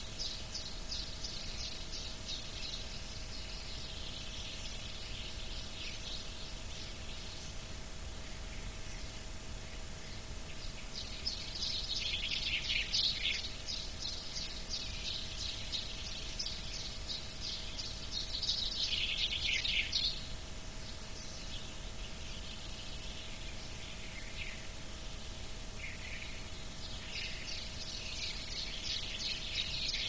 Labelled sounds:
Common Chiffchaff (Phylloscopus collybita)
- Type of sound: song